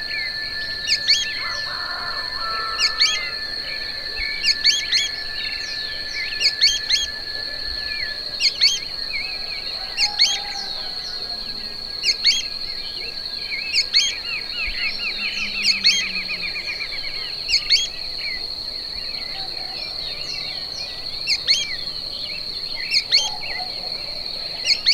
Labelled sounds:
Sooty-fronted Spinetail (Synallaxis frontalis)
- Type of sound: song